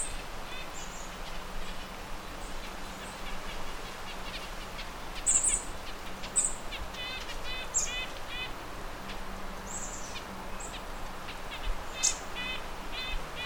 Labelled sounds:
Red-breasted Nuthatch (Sitta canadensis)